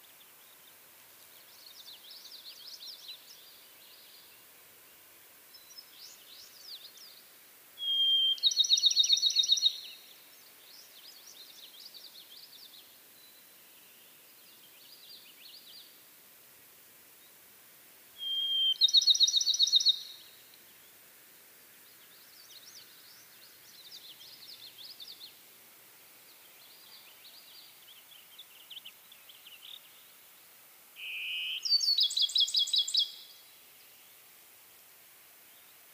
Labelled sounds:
Bachman's Sparrow (Peucaea aestivalis)
- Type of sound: song